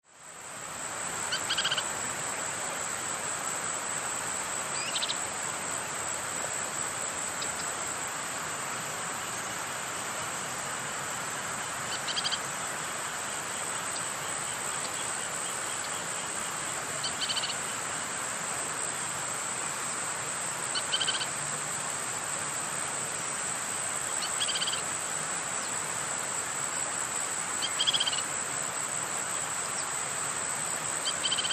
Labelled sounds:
Dark-breasted Spinetail (Synallaxis albigularis)
- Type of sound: call
- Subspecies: albigularis
- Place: Comunidad Napurak, Yacuambi, Zamora Chinchipe, Ecuador
- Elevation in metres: 950
- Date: 2014-06-24 15:00